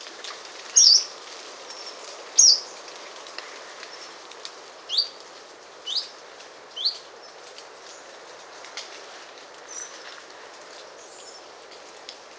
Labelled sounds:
Yellow-browed Warbler (Phylloscopus inornatus)
- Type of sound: call
- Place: Audinghen, Pas-de-Calais, Hauts-de-France, France
- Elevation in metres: 60
- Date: 2020-10-03 07:30